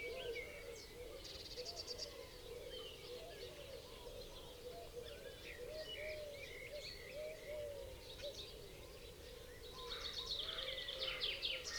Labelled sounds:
Common Wood Pigeon (Columba palumbus)
- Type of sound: call